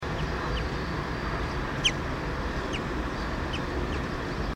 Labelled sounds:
Common Chaffinch (Fringilla coelebs)
- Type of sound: call, flight call
- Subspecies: coelebs
- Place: Premià de Mar, Spain
- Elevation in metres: 0
- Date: 2020-01-28 09:30